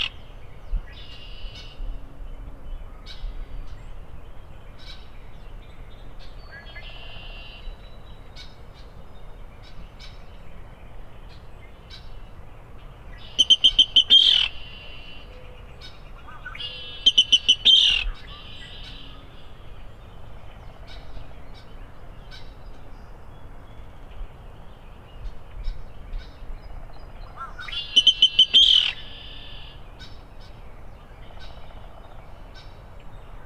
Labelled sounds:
Virginia Rail (Rallus limicola)
- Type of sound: call